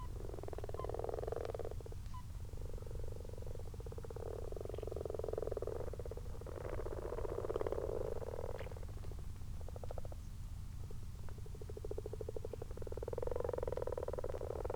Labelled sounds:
Common Frog (Rana temporaria)
- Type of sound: advertisement call